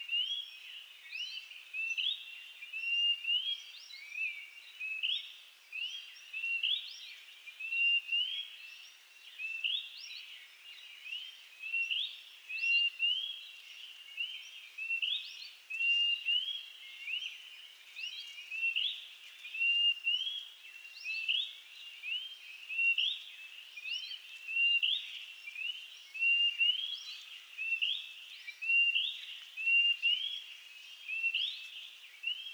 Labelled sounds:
Greater Pewee (Contopus pertinax)
- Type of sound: dawn song